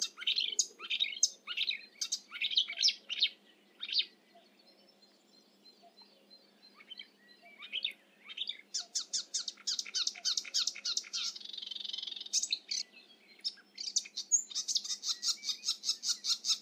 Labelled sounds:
Marsh Warbler (Acrocephalus palustris)
- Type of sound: song
- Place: Oder-Spree (near Storkow (Mark)), Brandenburg, Germany
- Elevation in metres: 40
- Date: 2020-05-21 05:07